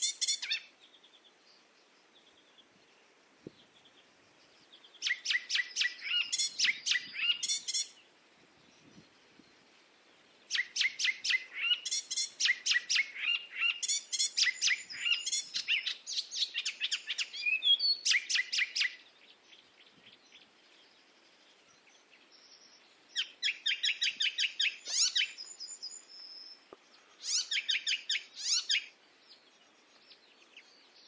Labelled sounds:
Icterine Warbler (Hippolais icterina)
- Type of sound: song